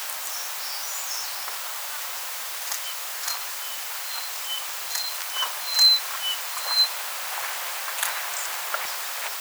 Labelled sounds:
Upland Pipit (Anthus sylvanus)
- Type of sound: song
- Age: adult
- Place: Nainital (near Saur), Kumaon Division, Uttarakhand, India
- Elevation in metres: 2300
- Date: 2023-02-15 08:30
- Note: One on steep, grassy slopes above Kunjakharak Road